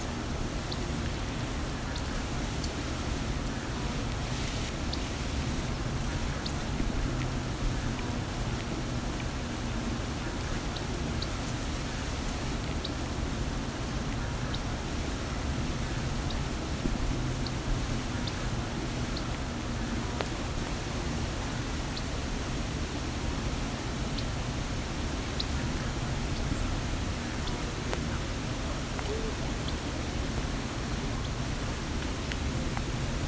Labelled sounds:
American Grey Flycatcher (Empidonax wrightii)
- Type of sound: call
- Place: Santa Clarita, Los Angeles County, California, United States
- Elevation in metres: 800
- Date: 2022-04-24 08:30